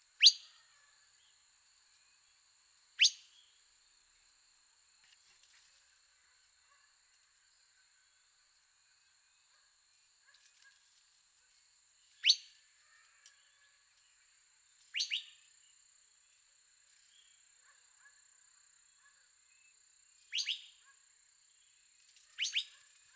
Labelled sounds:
Curve-billed Thrasher (Toxostoma curvirostre)
- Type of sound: call
- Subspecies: curvirostre
- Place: Oaxaca, San Augustin Etla, terreno de Golf, Mexico
- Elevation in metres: 1700
- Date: 2020-05-05 20:00
- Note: wildtronics mono amplified, Tascam Dr05